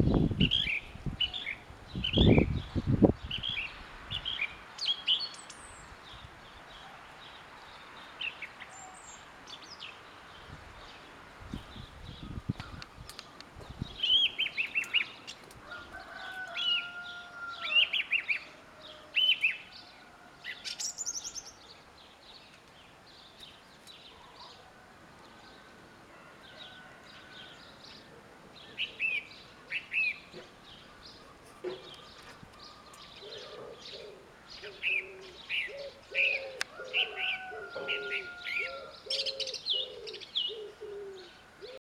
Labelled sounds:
Song Thrush (Turdus philomelos)
- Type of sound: song